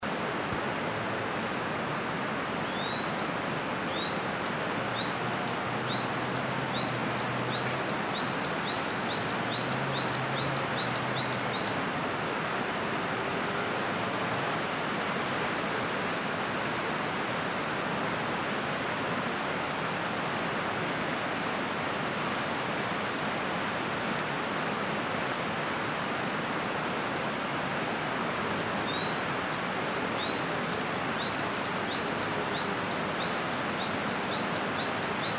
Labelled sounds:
Lanceolated Monklet (Micromonacha lanceolata)
- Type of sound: song
- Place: Pichincha: Río Guaycuyacu, Ecuador
- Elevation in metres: 700
- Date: 2004-07-05 10:55